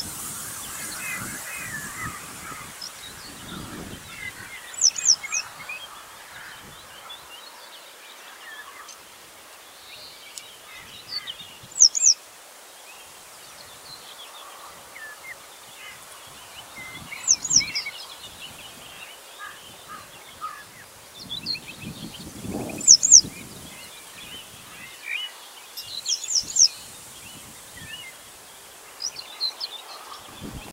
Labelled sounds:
Western Yellow Wagtail (Motacilla flava)
- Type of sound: song